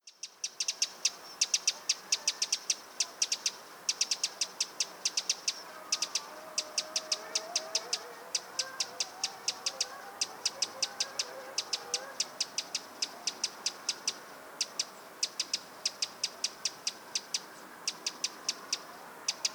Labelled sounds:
Eurasian Wren (Troglodytes troglodytes)
- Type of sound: alarm call
- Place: Marseille, Bouches-du-Rhône, Provence-Alpes-Côte d'Azur, France
- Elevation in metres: 500
- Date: 2015-12-06 13:50
- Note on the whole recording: High-pass filter (1500Hz, -6dB)